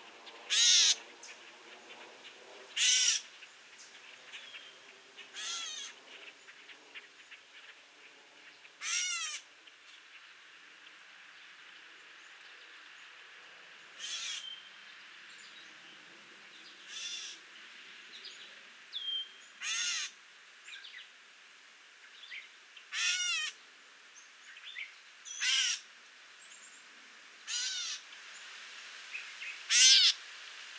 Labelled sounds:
Grey Catbird (Dumetella carolinensis)
- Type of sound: call